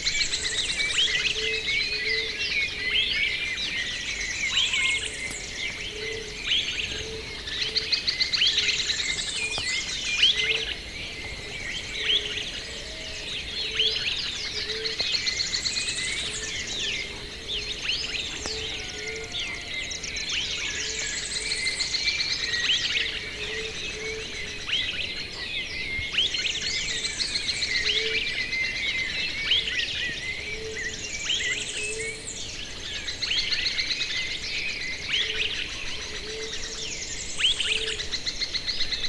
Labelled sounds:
Streaked Flycatcher (Myiodynastes maculatus)
- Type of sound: dawn song